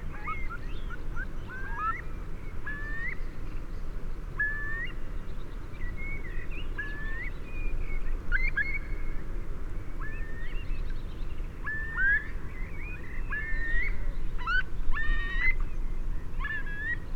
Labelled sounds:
Eurasian Curlew (Numenius arquata)